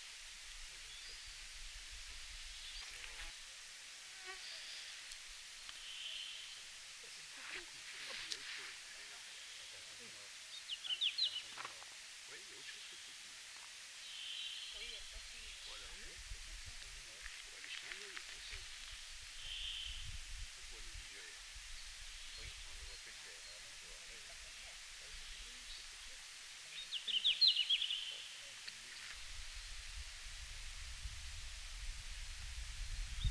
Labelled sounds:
Red-flanked Bluetail (Tarsiger cyanurus)
- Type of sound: song